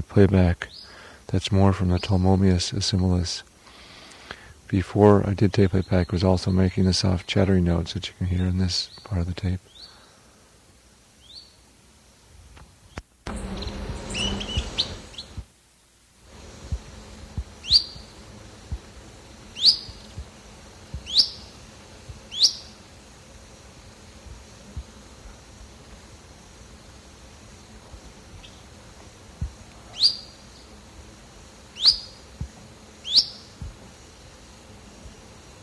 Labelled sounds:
Yellow-olive Flatbill (Tolmomyias sulphurescens)
- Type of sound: song